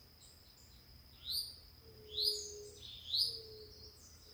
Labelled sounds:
Yellow-olive Flatbill (Tolmomyias sulphurescens)
- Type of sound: song
- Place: Horto Botânico Irmão Teodoro Luis, Capão do Leão, Rio Grande do Sul, Brazil
- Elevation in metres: 20
- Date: 2019-10-08 10:30